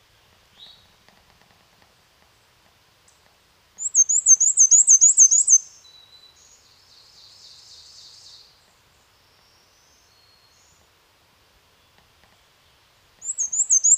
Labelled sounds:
Black-and-white Warbler (Mniotilta varia)
- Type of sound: song